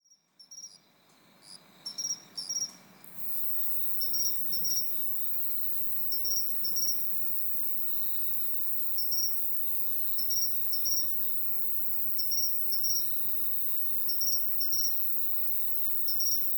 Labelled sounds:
Ruspolia lineosa
- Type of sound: calling song
- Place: Tianlin Community, Shanghai, China
- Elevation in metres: 10
- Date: 2023-08-17 00:03